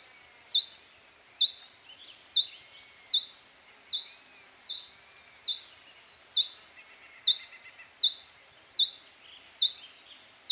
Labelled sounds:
Hutton's Vireo (Vireo huttoni)
- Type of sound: song